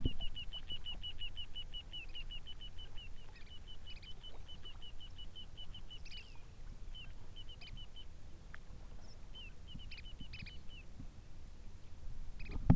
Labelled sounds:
Little Ringed Plover (Charadrius dubius)
- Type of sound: alarm call, flight call
- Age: adult
- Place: Barragem da Caldeira, Portugal
- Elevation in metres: 150
- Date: 2022-06-11 09:30